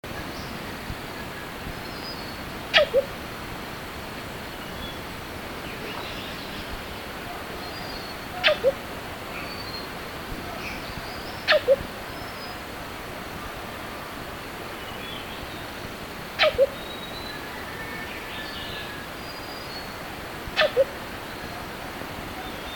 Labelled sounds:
Philippine Coucal (Centropus viridis)
- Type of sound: alarm call
- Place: Banaue, Ifugao, Cordillera Administrative Region, Philippines
- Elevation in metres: 900
- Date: 1985-03-05 08:00
- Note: In patch of low forest, surrounded by rice terraces